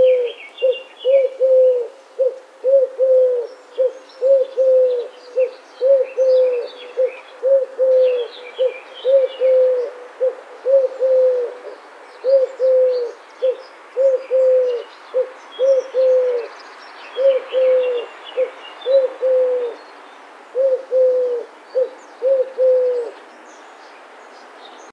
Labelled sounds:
Eurasian Collared Dove (Streptopelia decaocto)